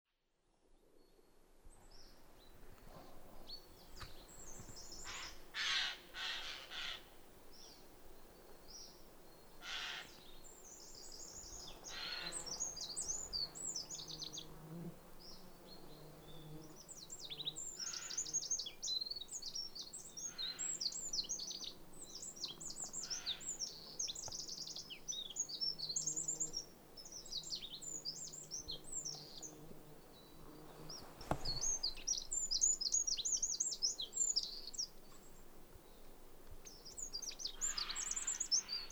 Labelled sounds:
Eurasian Wren (Troglodytes troglodytes)
- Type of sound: song
- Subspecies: cypriotes
- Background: Rook (Corvus frugilegus)
- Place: Chouf Cedar Reserve: Naaba Al Safa, Lebanon
- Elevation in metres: 1400
- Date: 2009-10-14 09:00
- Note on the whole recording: Scrub near cedar forest